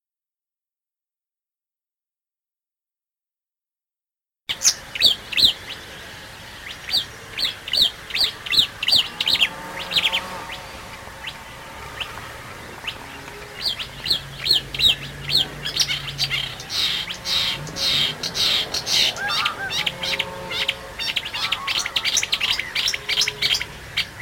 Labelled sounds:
Marsh Warbler (Acrocephalus palustris)
- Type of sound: song